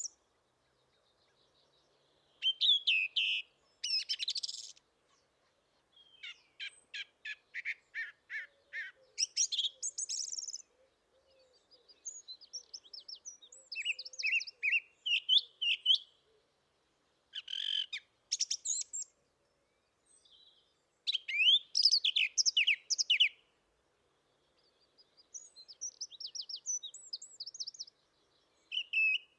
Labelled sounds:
Song Thrush (Turdus philomelos)